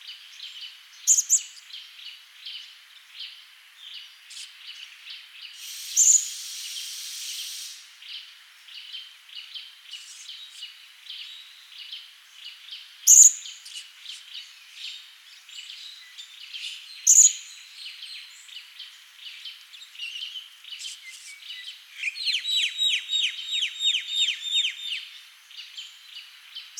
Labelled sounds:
Blue-crowned Hanging Parrot (Loriculus galgulus)
- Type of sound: call